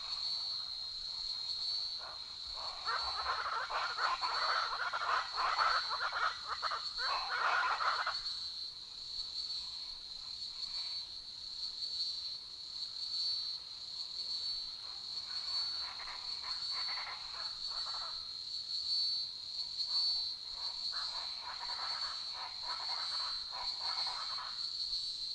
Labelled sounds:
Colombian Chachalaca (Ortalis columbiana)
- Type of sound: song